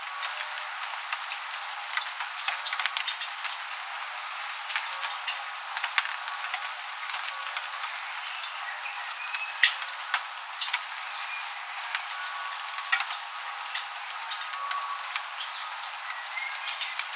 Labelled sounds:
Common Blackbird (Turdus merula)
- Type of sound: song